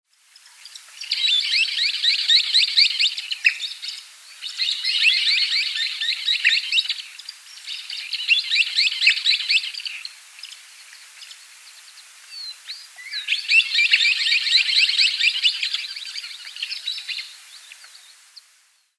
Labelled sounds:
Scimitar-billed Woodcreeper (Drymornis bridgesii)
- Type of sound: song
- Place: Mercedes, Corrientes, Argentina
- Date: 1999-11-26